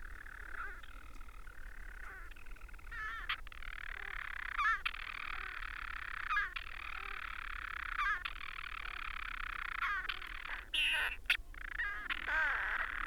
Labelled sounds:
European Storm Petrel (Hydrobates pelagicus)
- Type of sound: song